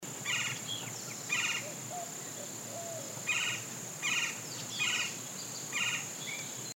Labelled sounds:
Gila Woodpecker (Melanerpes uropygialis)
- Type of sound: song
- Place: Lake Patagonia, Santa Cruz County, Arizona, United States
- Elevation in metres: 1200
- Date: 2016-08-20 06:30